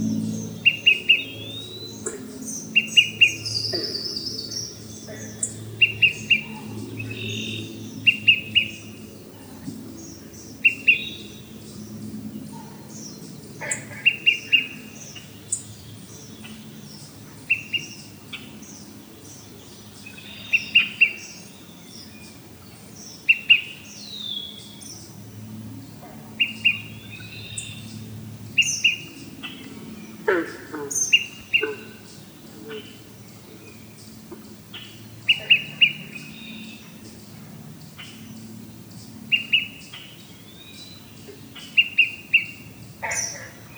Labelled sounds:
Olive-sided Flycatcher (Contopus cooperi)
- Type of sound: call